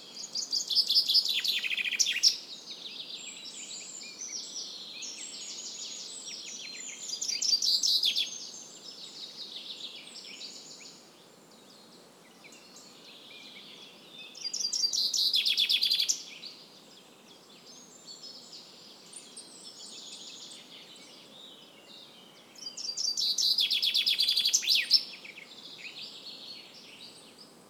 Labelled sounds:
Common Chaffinch (Fringilla coelebs)
- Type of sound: song